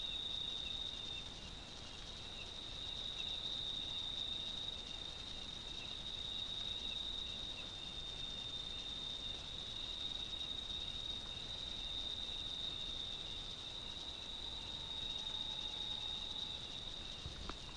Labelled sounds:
Foothill Screech Owl (Megascops roraimae)
- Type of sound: song